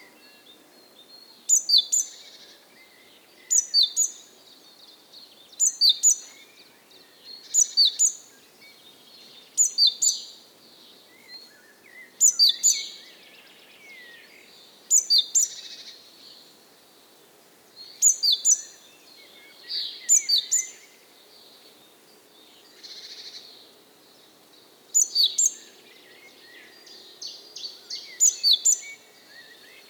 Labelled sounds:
Great Tit (Parus major)